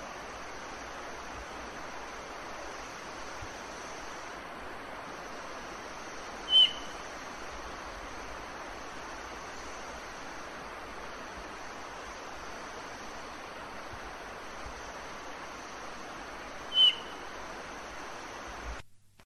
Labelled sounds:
Ochre-breasted Antpitta (Grallaricula flavirostris)
- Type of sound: song